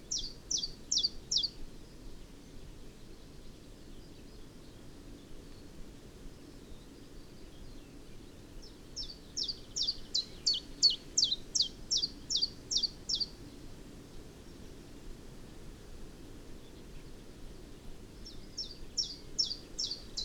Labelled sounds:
Common Chiffchaff (Phylloscopus collybita)
- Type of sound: song